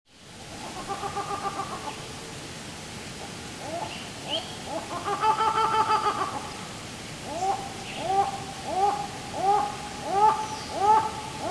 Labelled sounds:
Laughing Falcon (Herpetotheres cachinnans)
- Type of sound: song
- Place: Santa Rosa National Park, Costa Rica